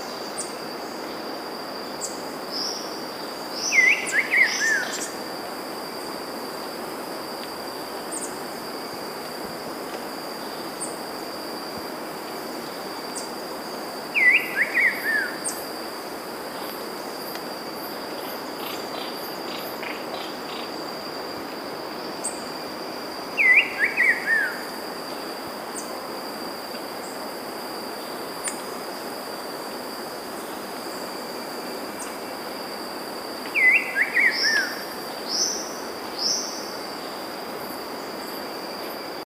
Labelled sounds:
Black-throated Grosbeak (Saltator fuliginosus)
- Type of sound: song